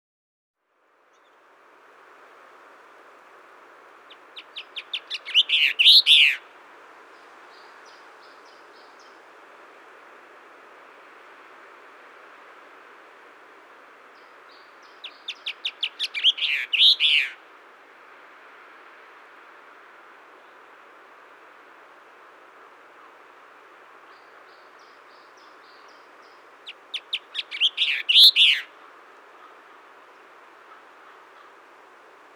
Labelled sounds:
Tenerife Blue Chaffinch (Fringilla teydea)
- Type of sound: song
- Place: Orotava Valley (near Los Realejos), Santa Cruz de Tenerife, Canary Islands, Spain
- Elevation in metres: 2000
- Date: 2003-03-22 15:00